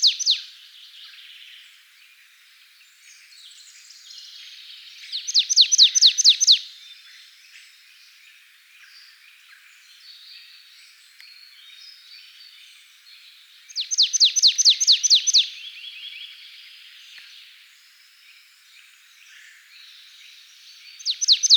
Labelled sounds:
Marsh Tit (Poecile palustris)
- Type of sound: song